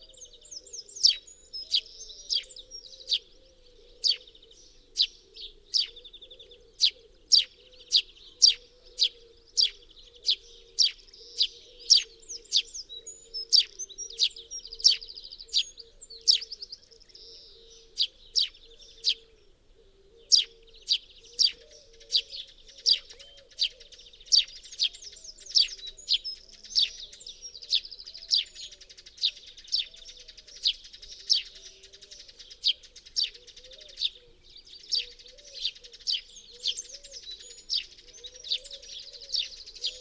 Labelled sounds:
Eurasian Tree Sparrow (Passer montanus)
- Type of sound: call